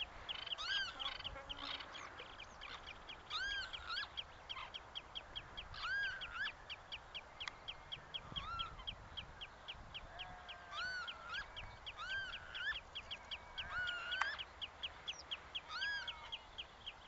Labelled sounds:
Common Redshank (Tringa totanus)
- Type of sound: alarm call